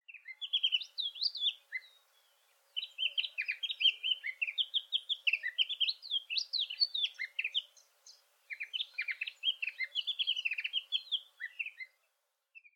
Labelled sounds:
Chestnut-vented Warbler (Curruca subcoerulea)
- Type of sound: song
- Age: adult
- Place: JB Marks Local Municipality (near Buffelsvallei), Southern DC, North West, South Africa
- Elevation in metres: 1500
- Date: 2022-03-27 07:30
- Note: Calling from area of well wooded acacia thornveld